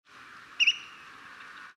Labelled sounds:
Spotted Redshank (Tringa erythropus)